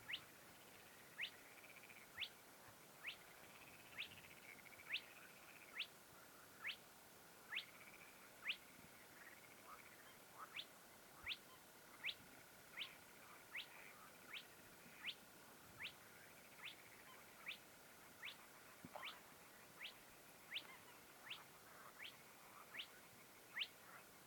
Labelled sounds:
Spotted Crake (Porzana porzana)
- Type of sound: song